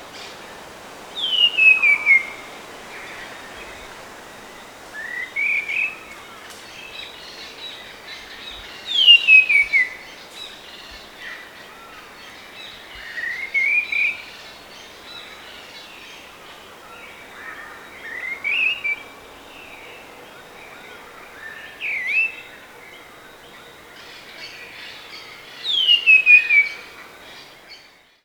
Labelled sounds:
Spotted Ground Thrush (Geokichla guttata)
- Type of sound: song